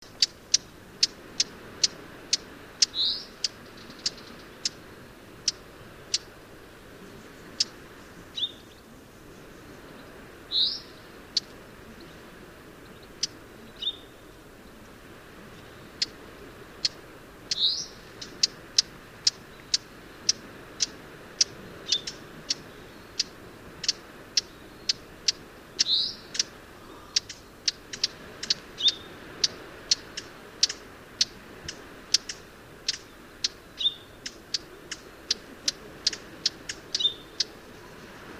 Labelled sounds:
Eurasian Blackcap (Sylvia atricapilla)
- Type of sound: call
- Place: Sardinia, Italy
- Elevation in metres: 0
- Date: 2007-04-06